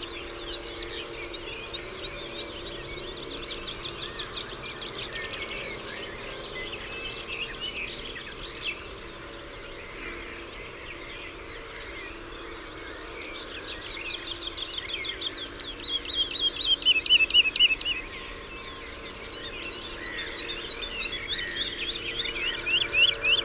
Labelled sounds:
Woodlark (Lullula arborea)
- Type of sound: song